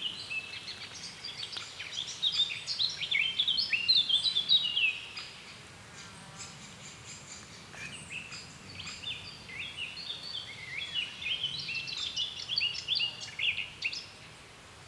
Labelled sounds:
Eurasian Blackcap (Sylvia atricapilla)
- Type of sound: song